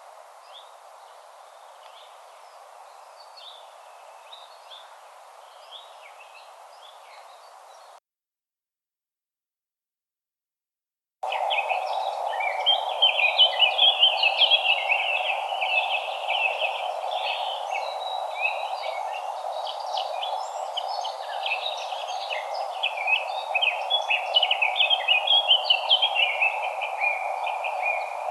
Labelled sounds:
Eurasian Blackcap (Sylvia atricapilla)
- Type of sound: song